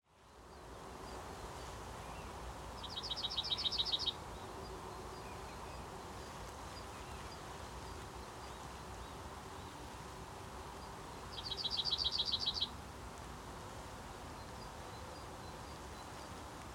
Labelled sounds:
Cirl Bunting (Emberiza cirlus)
- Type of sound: song
- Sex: male
- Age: adult
- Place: Dossenheim, Karlsruhe, Baden-Württemberg, Germany
- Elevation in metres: 180
- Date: 2023-02-13 09:05